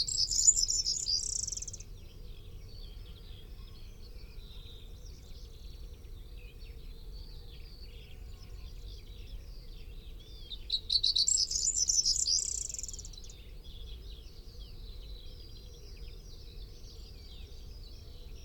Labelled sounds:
Corn Bunting (Emberiza calandra)
- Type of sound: song